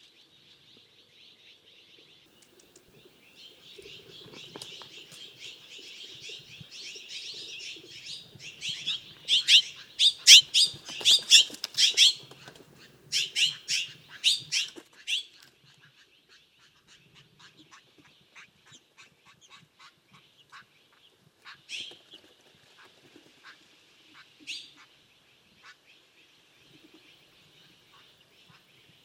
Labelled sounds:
Mexican Jay (Aphelocoma wollweberi)
- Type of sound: call